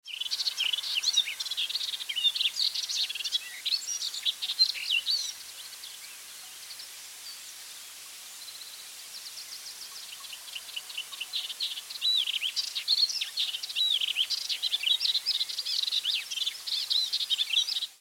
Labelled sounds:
Melodious Warbler (Hippolais polyglotta)
- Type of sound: song
- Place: Itxassou, Pyrénées-Atlantiques, Aquitaine Limousin Poitou-Charentes, France
- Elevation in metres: 550
- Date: 2013-05-20 12:03